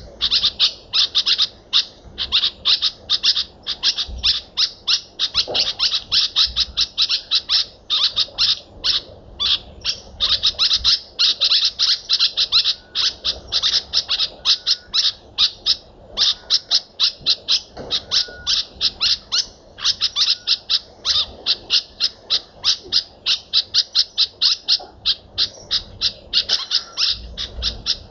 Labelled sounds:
Dark-capped Bulbul (Pycnonotus tricolor)
- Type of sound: call